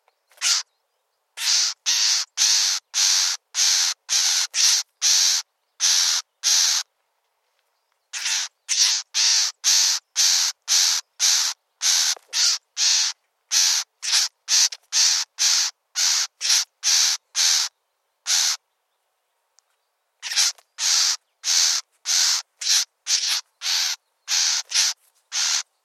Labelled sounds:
Marsh Warbler (Acrocephalus palustris)
- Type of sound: alarm call
- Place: Bloemendaal, Bloemendaal, North Holland, Netherlands
- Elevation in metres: 10
- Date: 2013-08-25 10:00